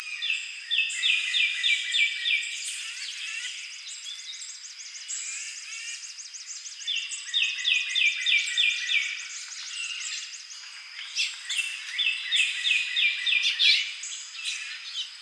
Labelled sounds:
Northern Cardinal (Cardinalis cardinalis)
- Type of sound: call
- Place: Hendrix Habitat - Fairview, Williamson County, Tennessee, United States
- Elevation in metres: 260
- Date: 2020-06-25 05:30